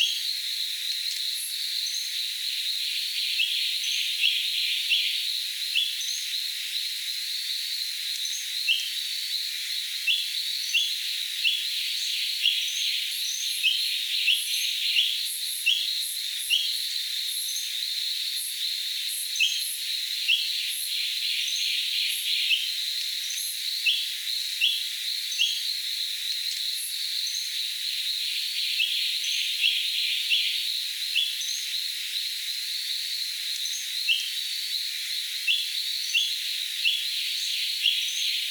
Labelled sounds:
Olive Sunbird (Cyanomitra olivacea)
- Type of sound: call